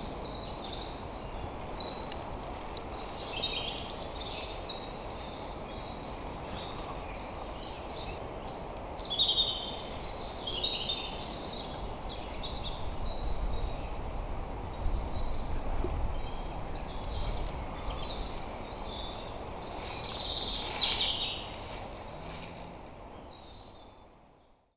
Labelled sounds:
Short-toed Treecreeper (Certhia brachydactyla)